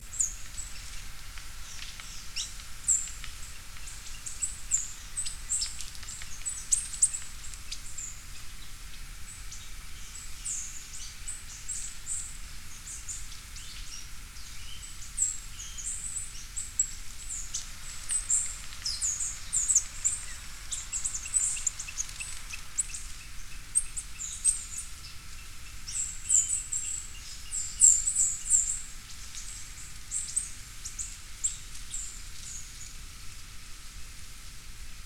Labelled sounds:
Brassy-breasted Tanager (Tangara desmaresti)
- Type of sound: call
- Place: Itatiaia National Park, Rio de Janeiro, Brazil
- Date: 2004-07-30 09:30
- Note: ID certainty 100%. (Archiv. tape 328 side A track 12 seq. A)